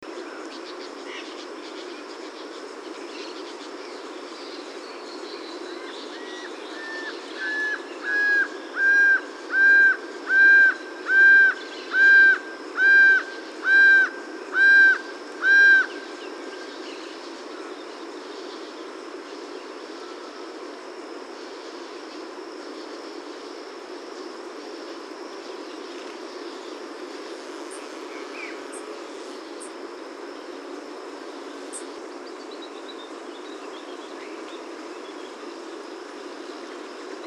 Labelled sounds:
Laughing Falcon (Herpetotheres cachinnans)
- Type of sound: song
- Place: Parque Nacional Rincon de la Vieja, Costa Rica
- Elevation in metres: 340
- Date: 1997-12-01